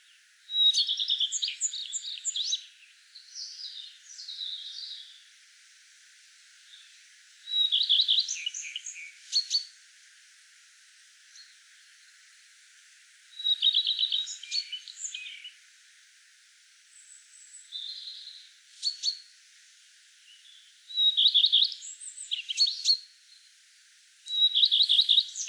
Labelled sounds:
Common Redstart (Phoenicurus phoenicurus)
- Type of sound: song